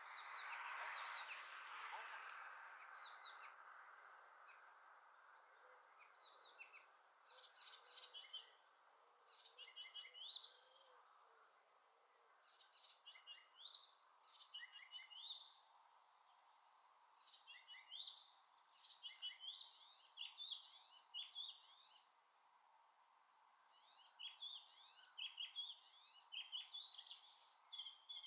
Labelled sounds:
Icterine Warbler (Hippolais icterina)
- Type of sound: song